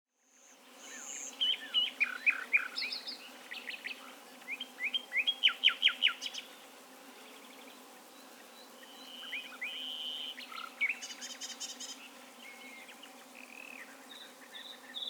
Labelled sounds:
Common Nightingale (Luscinia megarhynchos)
- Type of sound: song
- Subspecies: africana
- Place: Darkesh, Maneh Va Samalqan, North Khorasan Province, Iran
- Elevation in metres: 1200
- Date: 2022-04-29 15:00